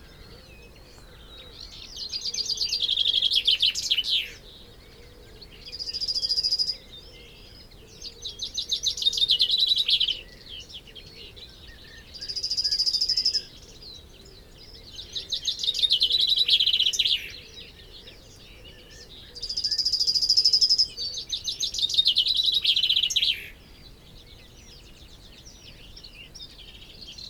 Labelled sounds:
Common Chaffinch (Fringilla coelebs)
- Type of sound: song